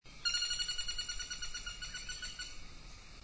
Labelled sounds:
Greater Flameback (Chrysocolaptes guttacristatus)
- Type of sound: song
- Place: Ban Krang, Kaengkrachan NP, Thailand
- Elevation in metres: 320
- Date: 2018-04-11 09:00